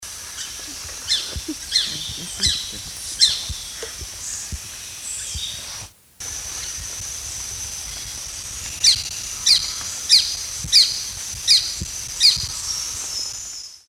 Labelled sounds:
Red-rumped Woodpecker (Veniliornis kirkii)
- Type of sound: call
- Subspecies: cecilii
- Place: Pichincha: Río Pitsara and ridge 1 km NE Hda Francisco Rodríguez (=Asociación Calvas), Ecuador
- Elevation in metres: 750
- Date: 1994-11-20